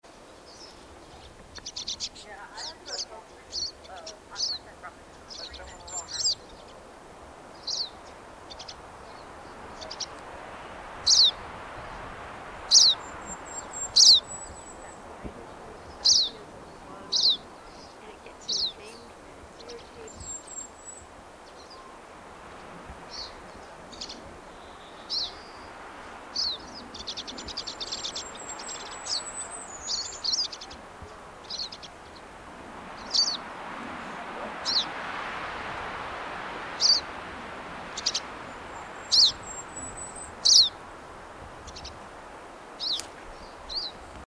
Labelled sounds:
Pine Siskin (Spinus pinus)
- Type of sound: call
- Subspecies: pinus
- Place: Clingman's Dome, Great Smoky Mountains National Park, North Carolina, United States
- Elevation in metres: 2000
- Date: 2013-05-25 11:00